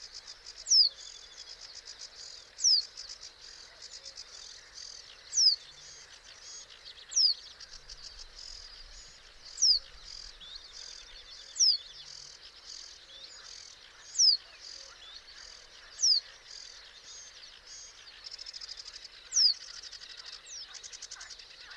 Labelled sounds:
Common Reed Bunting (Emberiza schoeniclus)
- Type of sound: call